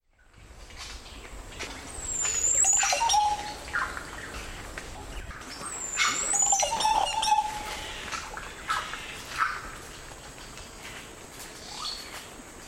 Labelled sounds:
Green Oropendola (Psarocolius viridis)
- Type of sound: song
- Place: Rio Grande forest reserve, Bolívar, Venezuela
- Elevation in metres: 160
- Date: 2015-02-05 00:00